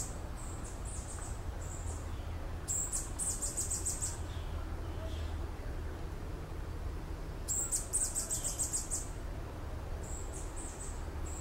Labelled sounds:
Blue-throated Sapphire (Chlorestes eliciae)
- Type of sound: song